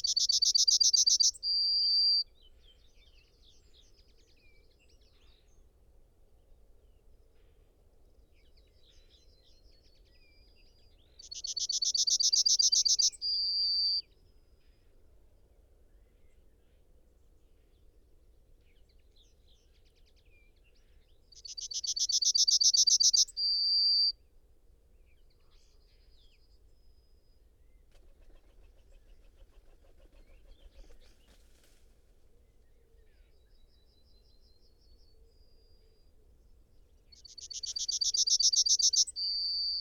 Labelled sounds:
Yellowhammer (Emberiza citrinella)
- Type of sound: song